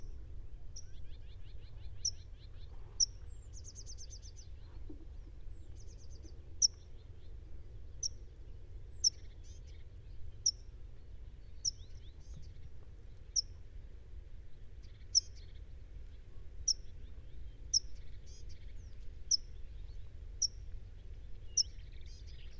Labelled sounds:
Meadow Pipit (Anthus pratensis)
- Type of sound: alarm call
- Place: Lough Boora, County Offaly, Ireland
- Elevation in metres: 50
- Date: 2022-05-28 07:30